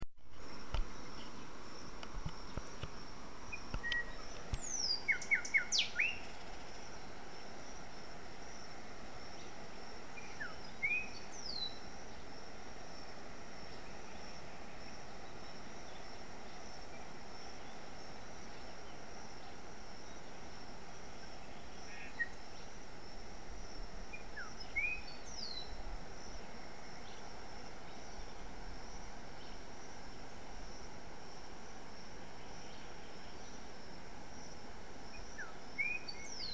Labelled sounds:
Sinaloa Wren (Thryophilus sinaloa)
- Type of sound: song
- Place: Nayarit, Mexico
- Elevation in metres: 60
- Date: 2009-07-28 11:00
- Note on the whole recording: selva baja caducifolia